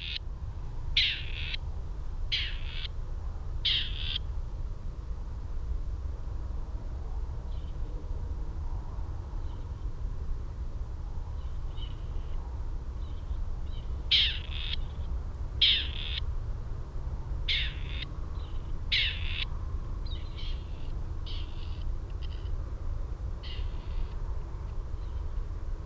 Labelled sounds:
Grey Partridge (Perdix perdix)
- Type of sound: call